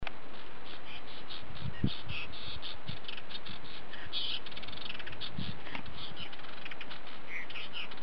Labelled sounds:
Apolinar's Wren (Cistothorus apolinari)
- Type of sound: song
- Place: Parque Natural Sumapaz, Laguna de Chisaca, Colombia
- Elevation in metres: 3500
- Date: 2010-01-04 08:00